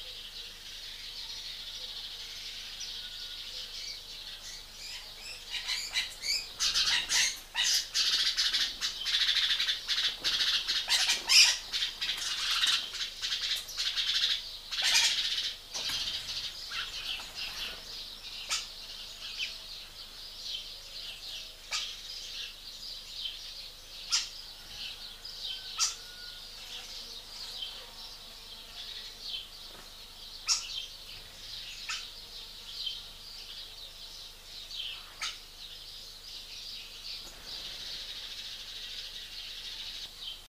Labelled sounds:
Spotless Starling (Sturnus unicolor)